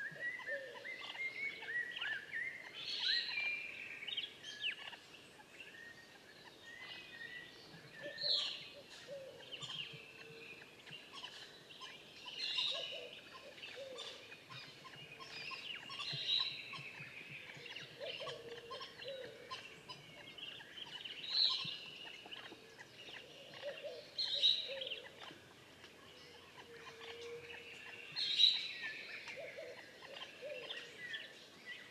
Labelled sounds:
Pale-billed Woodpecker (Campephilus guatemalensis)
- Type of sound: call